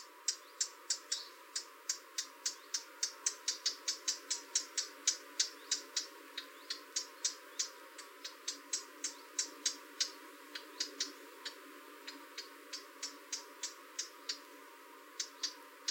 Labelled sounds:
Eurasian Blackcap (Sylvia atricapilla)